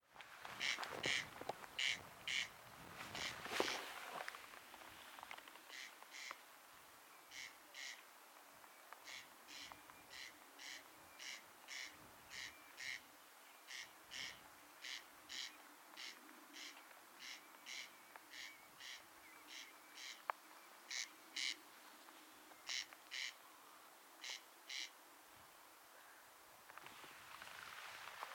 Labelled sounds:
Corn Crake (Crex crex)
- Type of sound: song
- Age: adult
- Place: Tory Island, Ireland
- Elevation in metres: 10
- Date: 2020-07-09 15:00
- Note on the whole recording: Bird calling from rank field of mixed flag iris and nettle beds near shop. High pass filter (12db; 1000Hz) applied